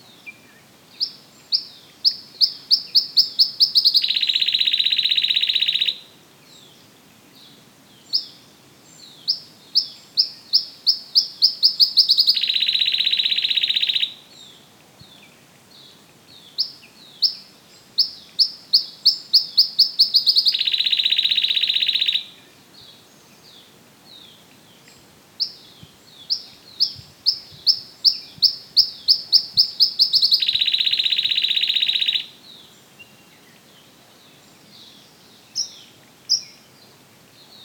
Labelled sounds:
Knysna Warbler (Bradypterus sylvaticus)
- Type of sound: song